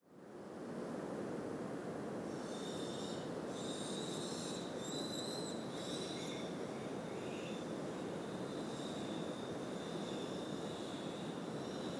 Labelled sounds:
Western Barn Owl (Tyto alba)
- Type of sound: begging call, call
- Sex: female, male
- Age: adult, nestling
- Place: Luz de Tavira (near Luz (Luz de Tavira)), Tavira, Faro, Portugal
- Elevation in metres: 40
- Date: 2023-02-13 03:17